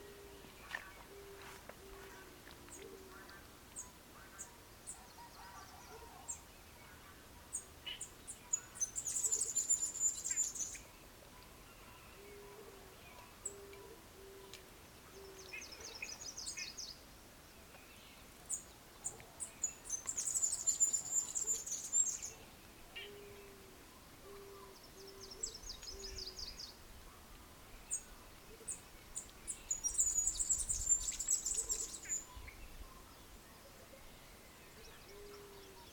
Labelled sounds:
Masked Flowerpiercer (Diglossa cyanea)
- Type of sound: song
- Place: Andes, San Pedro de los Milagros, Antioquia, Colombia
- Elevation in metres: 2500
- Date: 2019-04-26 09:00